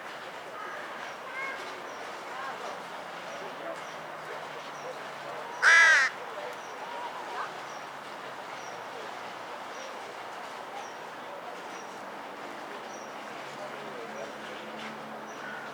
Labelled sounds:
Carrion Crow (Corvus corone)
- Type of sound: call